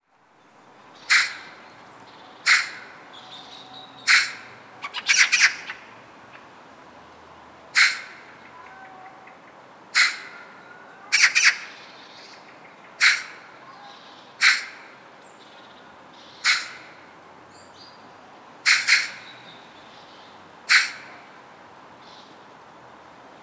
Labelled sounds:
Eurasian Magpie (Pica pica)
- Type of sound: call
- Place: Puotila, Helsinki, Uusimaa, Finland
- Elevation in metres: 10
- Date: 2022-08-15 16:50